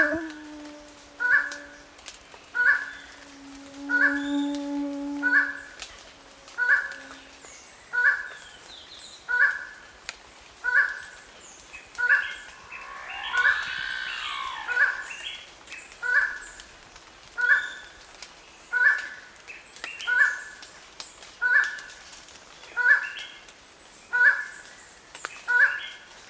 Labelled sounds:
Highland Tinamou (Nothocercus bonapartei)
- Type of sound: song